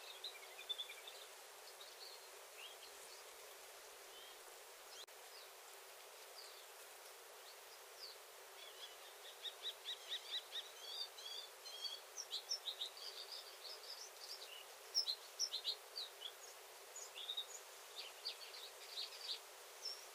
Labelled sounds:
Bluethroat (Luscinia svecica)
- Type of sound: subsong